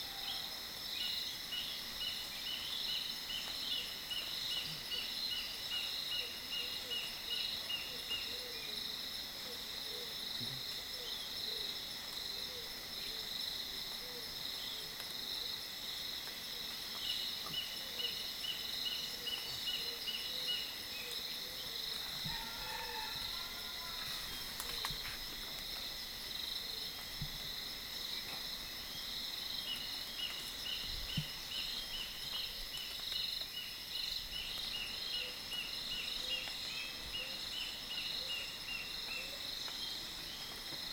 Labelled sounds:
Pacific Kingfisher (Todiramphus sacer)
- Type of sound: call
- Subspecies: tannensis
- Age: adult
- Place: Lowlipag, Vanuatu
- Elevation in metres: 320
- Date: 2020-10-24 09:00